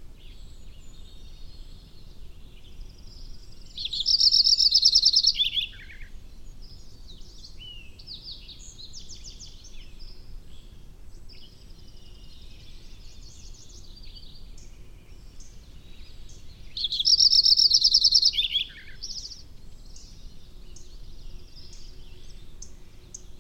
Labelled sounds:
Lincoln's Sparrow (Melospiza lincolnii)
- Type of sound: song